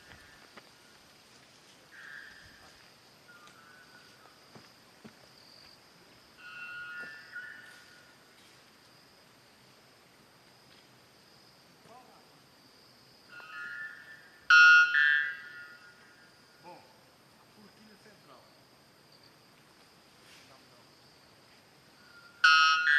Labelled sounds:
White Bellbird (Procnias albus)
- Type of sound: song